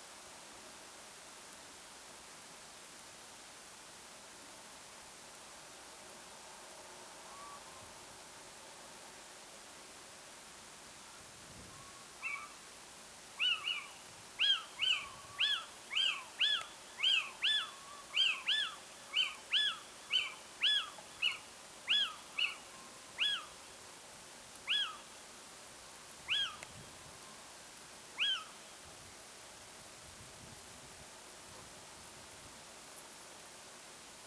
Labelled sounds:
Little Owl (Athene noctua)